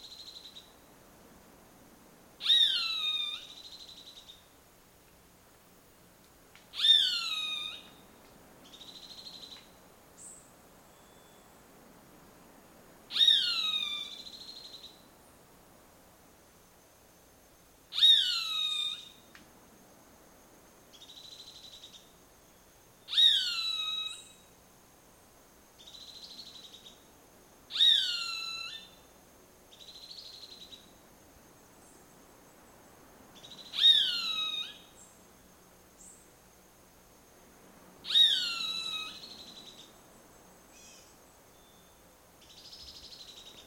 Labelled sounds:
Roadside Hawk (Rupornis magnirostris)
- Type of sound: song